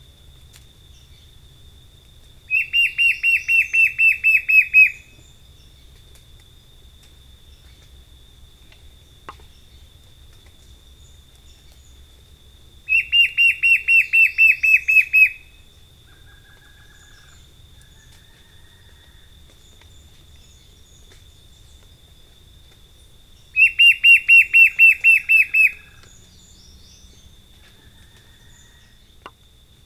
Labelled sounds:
White-shouldered Fire-eye (Pyriglena leucoptera)
- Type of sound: song